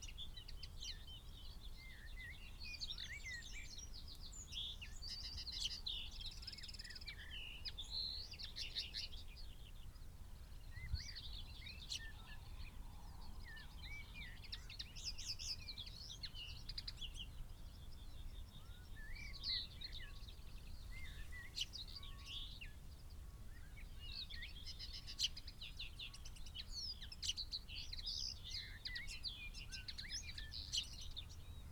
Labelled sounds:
Common Whitethroat (Curruca communis)
- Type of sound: song